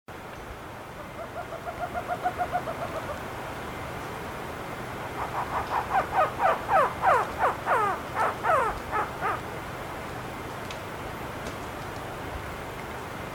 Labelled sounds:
Koepcke's Screech Owl (Megascops koepckeae)
- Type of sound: song
- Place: Bosque Cachil, Peru
- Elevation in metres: 2500
- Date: 2010-07-20 19:35
- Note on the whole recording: song in response to playback of a pair